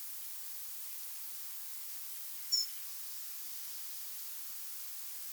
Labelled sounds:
Spotted Flycatcher (Muscicapa striata)
- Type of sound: flight call, nocturnal flight call
- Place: Ida Gerhard, Netherlands
- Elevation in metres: 10
- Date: 2020-05-01 03:26